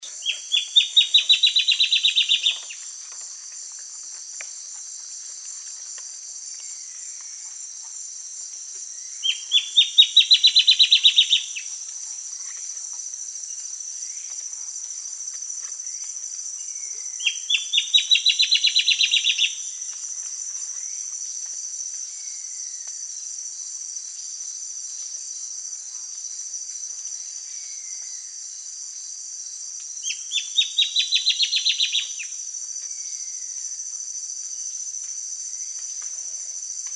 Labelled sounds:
Black-chinned Antbird (Hypocnemoides melanopogon)
- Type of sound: song
- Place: Explornapo Lodge, Rio Sucusari, Loreto, Peru
- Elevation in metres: 100
- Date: 2013-12-26 17:00